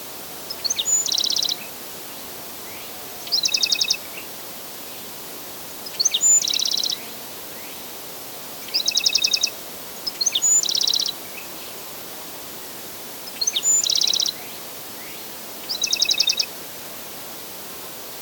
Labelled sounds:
Black-throated Sparrow (Amphispiza bilineata)
- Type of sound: song
- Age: adult
- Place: Pontatoc Canyon, Pima County, Arizona, United States
- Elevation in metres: 950
- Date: 2020-04-27 07:00
- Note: Normalized, and minimal HP filtering applied. Singing from ocotillo